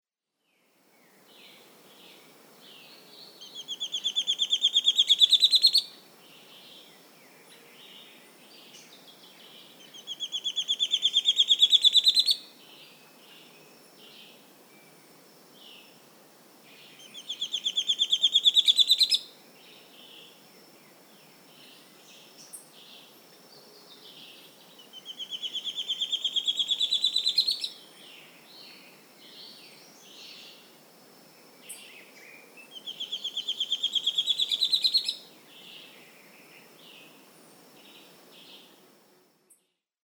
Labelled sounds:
Rufous Gnateater (Conopophaga lineata)
- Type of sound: song
- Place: São José dos Campos-São Paulo, Brazil
- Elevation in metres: 1500
- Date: 2011-09-15 07:00